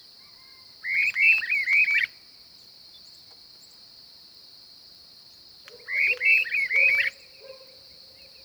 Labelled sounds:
Streamer-tailed Tyrant (Gubernetes yetapa)
- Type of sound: song
- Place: Haras Nacional, Teresópolis, Rio de Janeiro, Brazil
- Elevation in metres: 850
- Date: 2022-05-14 08:25